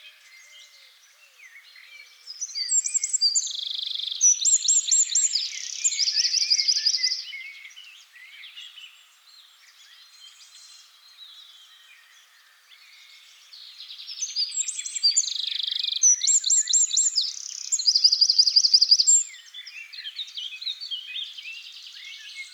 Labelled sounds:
Eurasian Wren (Troglodytes troglodytes)
- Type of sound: song